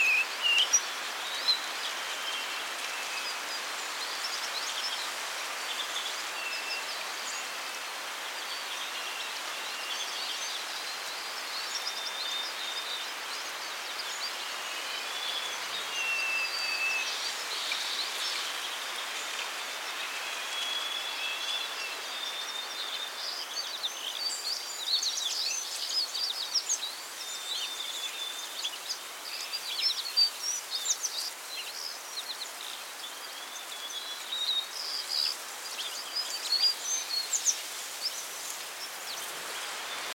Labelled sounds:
Harris's Sparrow (Zonotrichia querula)